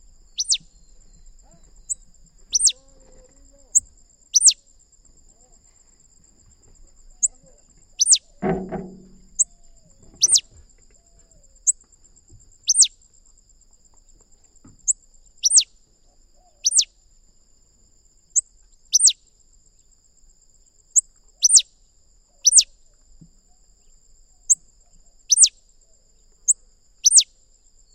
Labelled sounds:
Bridled Sparrow (Peucaea mystacalis)
- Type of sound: song
- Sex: male
- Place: Maninallcingo. entre Ahuehuetltlan y Piaxtla, Puebla, Mexico
- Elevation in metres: 1500
- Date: 2016-07-15 19:00
- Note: Wildtronics Mono Amplified DR05 tripod The parabole was on the side of the car windows and I slip. it's why we heard this noise at second 8.5... the rest of the recording is farily clear and good, same if in the far BG there are human voice